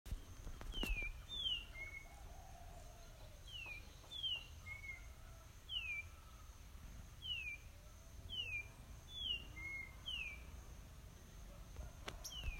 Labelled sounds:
Orange-backed Troupial (Icterus croconotus)
- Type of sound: song
- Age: adult
- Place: San Antonio De Lomerio (near San Antonio de Lomerío), Nuflo de Chavez, Santa Cruz Department, Bolivia
- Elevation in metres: 380
- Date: 2022-01-28 10:30